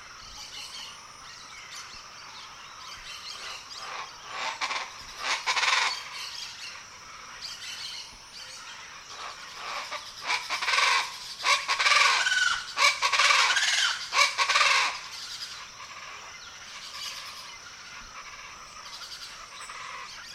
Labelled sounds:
White-bellied Chachalaca (Ortalis leucogastra)
- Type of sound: call